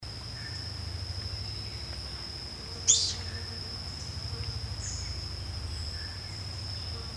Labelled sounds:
Santa Marta Tapaculo (Scytalopus sanctaemartae)
- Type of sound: call
- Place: Magdalena: San Lorenzo ridge, Sierra Nevada de Santa Marta, Colombia
- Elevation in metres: 1775
- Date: 2007-02-12 16:20
- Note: Humid forest. Krabbe (2008) cut 14. Tape reference: A 528